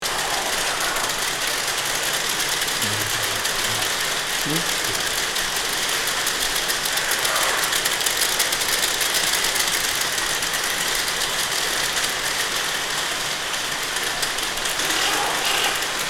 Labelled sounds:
Oilbird (Steatornis caripensis)
- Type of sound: echolocation clicks
- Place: Shaime, Zamora-Chinchipe, Ecuador
- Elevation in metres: 960
- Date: 2007-12-25 10:20
- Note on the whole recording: from about 25 birds in a small cave